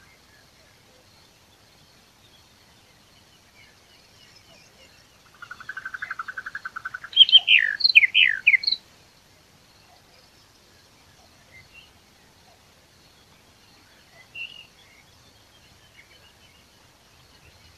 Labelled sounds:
Eastern Orphean Warbler (Curruca crassirostris)
- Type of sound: song